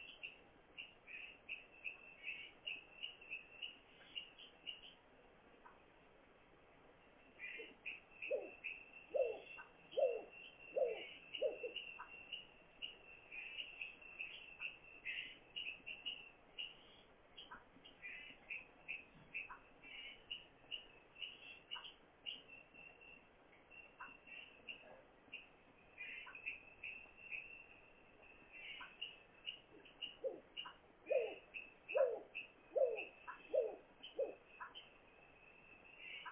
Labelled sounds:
Mottled Owl (Strix virgata)
- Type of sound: song